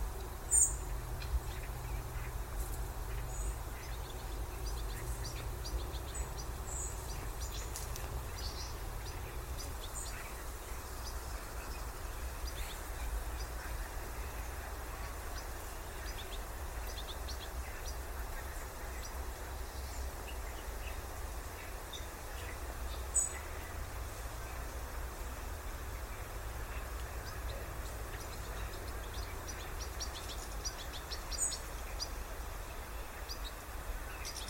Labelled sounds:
European Goldfinch (Carduelis carduelis)
- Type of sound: begging call